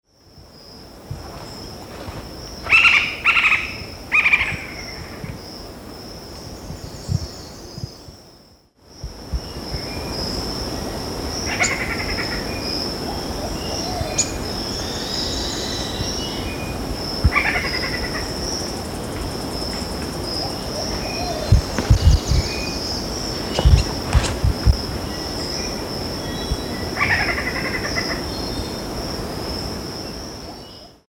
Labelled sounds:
Golden-headed Quetzal (Pharomachrus auriceps)
- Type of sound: call
- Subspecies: auriceps
- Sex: male
- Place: Carchi: Chilma, Ecuador
- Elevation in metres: 2060
- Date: 2002-02-20 09:10